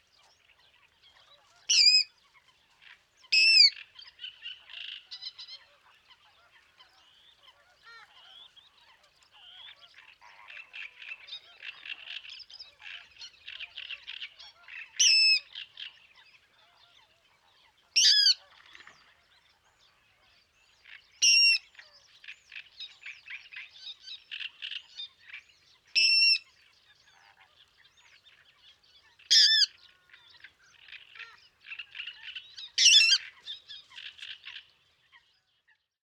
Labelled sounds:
Water Rail (Rallus aquaticus)
- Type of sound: call